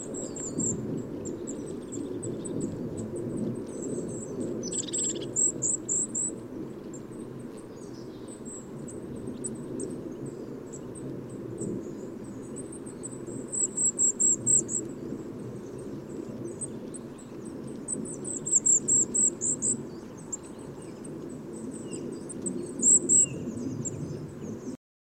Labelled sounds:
Goldcrest (Regulus regulus)